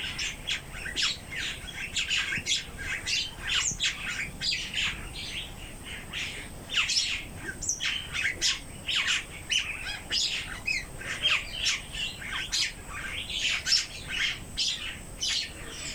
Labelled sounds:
Lesser Blue-eared Starling (Lamprotornis chloropterus)